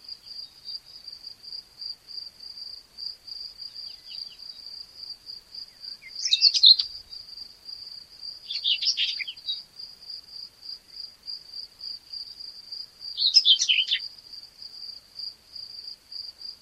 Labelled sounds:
Common Whitethroat (Curruca communis)
- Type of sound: song